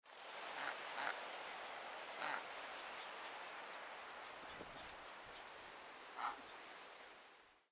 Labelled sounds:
Straw-necked Ibis (Threskiornis spinicollis)
- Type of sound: call, flight call
- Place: Mareeba Tropical Savanna and Wetland Reserve, Queensland, Australia
- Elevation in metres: 420
- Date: 2015-08-18 15:30